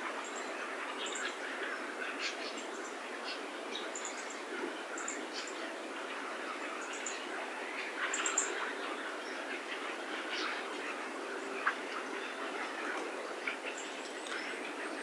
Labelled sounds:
Fieldfare (Turdus pilaris)
- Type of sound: call